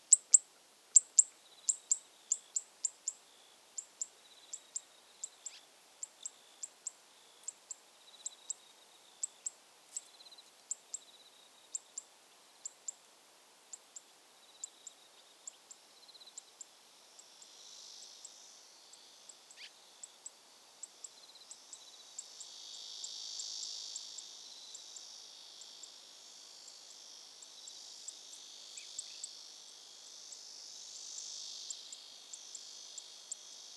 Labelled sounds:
Zitting Cisticola (Cisticola juncidis)
- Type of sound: song